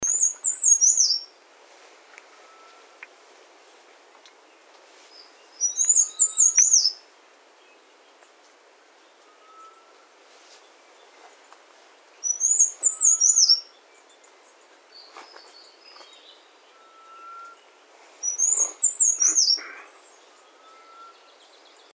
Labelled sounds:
Kloss's Leaf Warbler (Phylloscopus ogilviegranti)
- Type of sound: song
- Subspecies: ogilviegranti
- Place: Emei Feng, Fujian, China
- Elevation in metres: 1500
- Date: 2014-05-13 10:30